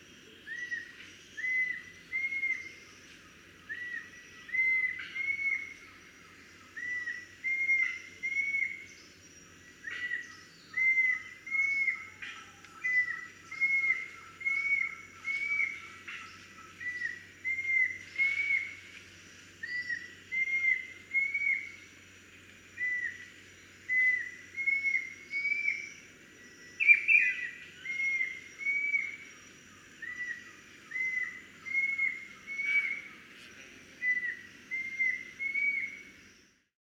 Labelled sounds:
Cinnamon Attila (Attila cinnamomeus)